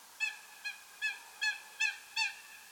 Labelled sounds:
Eurasian Coot (Fulica atra)
- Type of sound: nocturnal flight call
- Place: Nyköping Municipality, Södermanlands län, Sweden
- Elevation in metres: 30
- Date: 2023-04-10 20:58